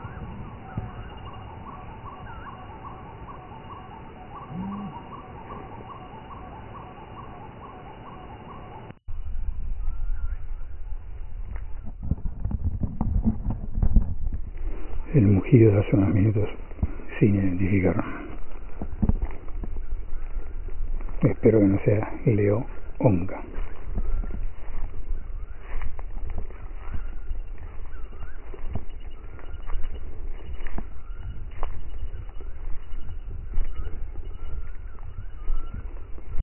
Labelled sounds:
Spot-winged Wood Quail (Odontophorus capueira)
- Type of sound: song